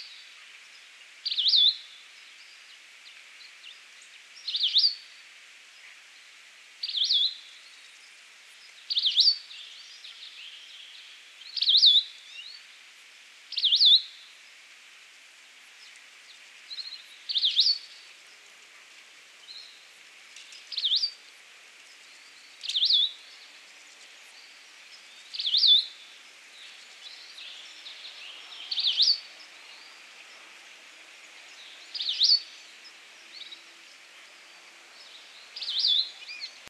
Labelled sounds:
Protea Canary (Crithagra leucoptera)
- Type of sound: song